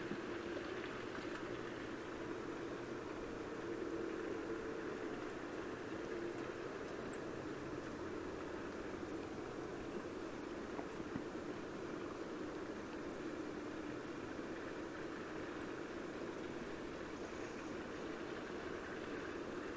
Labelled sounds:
Goldcrest (Regulus regulus)
- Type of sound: call